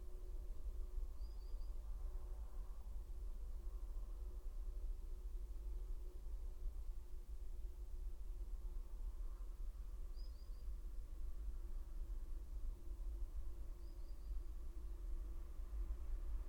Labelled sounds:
Common Sandpiper (Actitis hypoleucos)
- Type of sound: nocturnal flight call
- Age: adult
- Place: Great Britain, North Yorkshire, England, United Kingdom
- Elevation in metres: 30
- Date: 2020-05-01 01:00